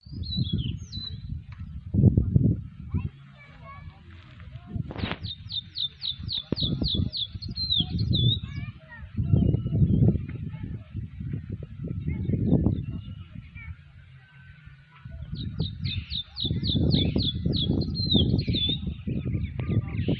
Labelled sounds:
Southern Grosbeak-Canary (Crithagra buchanani)
- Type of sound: song
- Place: Mandegee farm, oloitoktok, Kenya
- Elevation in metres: 1500
- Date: 2020-08-13 8:28